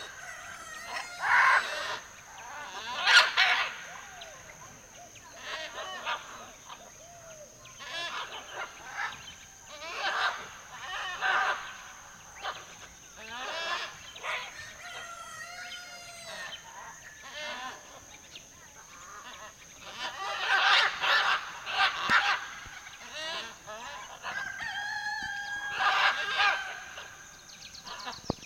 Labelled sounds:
Scarlet Macaw (Ara macao)